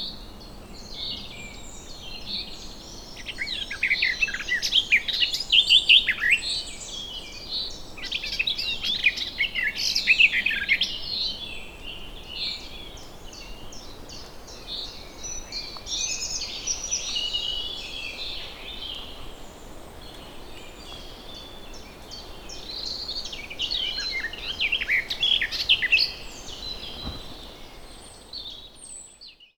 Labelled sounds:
Garden Warbler (Sylvia borin)
- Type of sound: song